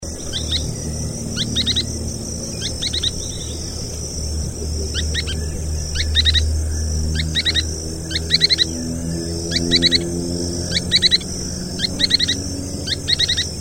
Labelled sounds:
Spix's Spinetail (Synallaxis spixi)
- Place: n of Garuva, Sta Catarina, Brazil
- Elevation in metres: 150
- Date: 1998-12-12 07:49
- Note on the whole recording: Insecticide cessna on the base